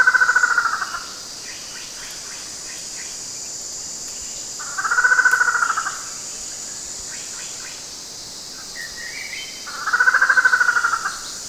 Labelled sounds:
Germain's Peacock-Pheasant (Polyplectron germaini)
- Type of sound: call